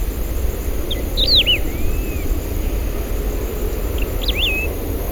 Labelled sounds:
Wedge-tailed Grass Finch (Emberizoides herbicola)
- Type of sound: song
- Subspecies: herbicola
- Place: Baía Formosa, Armação dos Búzios, Rio de Janeiro, Brazil
- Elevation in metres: 0
- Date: 2020-11-17 06:30